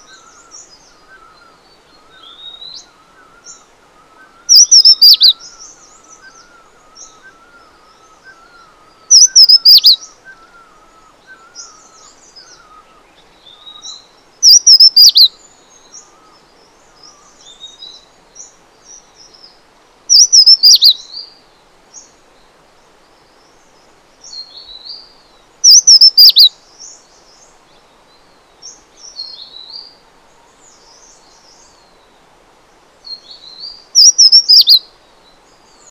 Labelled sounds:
Chestnut-headed Tesia (Cettia castaneocoronata)
- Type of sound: call